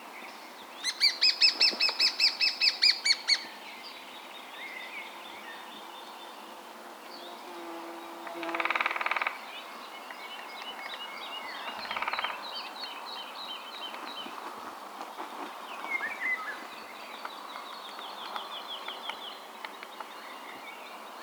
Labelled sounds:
Lesser Spotted Woodpecker (Dryobates minor)
- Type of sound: drumming, song
- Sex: male
- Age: adult
- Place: Havelland (near Dallgow-Döberitz), Brandenburg, Germany
- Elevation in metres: 40
- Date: 2020-05-21 08:30
- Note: at first song, then drumming, at last hacking in wood